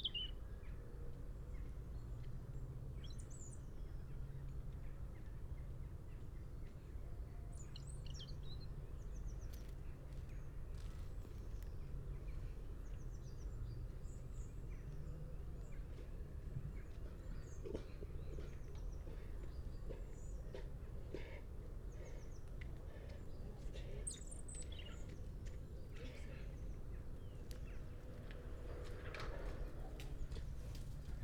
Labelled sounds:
European Robin (Erithacus rubecula)
- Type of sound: song